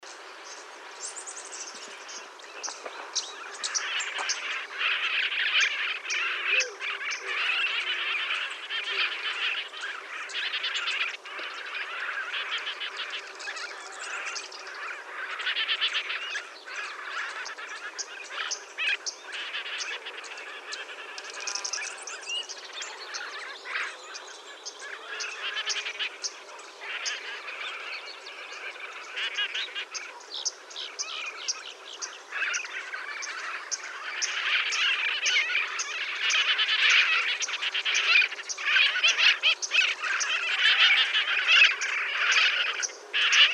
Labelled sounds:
Mitred Parakeet (Psittacara mitratus)
- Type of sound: flight call
- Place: rd Mollepata--Salcantay, Provincia de Anta, Cuzco, Peru
- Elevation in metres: 3400
- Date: 2018-06-02 06:54
- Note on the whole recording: Large flock of approx 55 birds